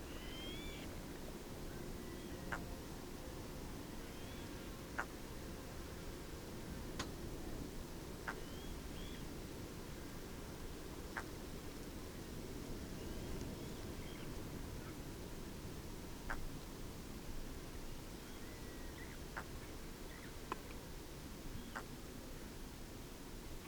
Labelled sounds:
Willow Ptarmigan (Lagopus lagopus)